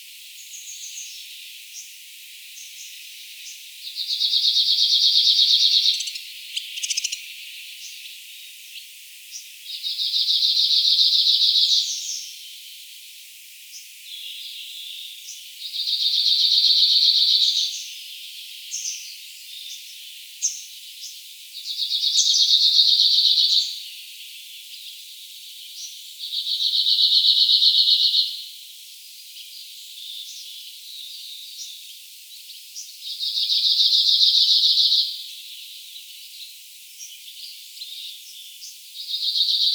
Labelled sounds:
Arctic Warbler (Phylloscopus borealis)
- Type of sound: song